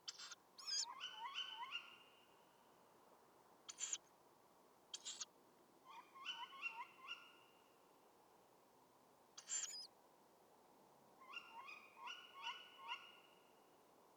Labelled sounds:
Tawny Owl (Strix aluco)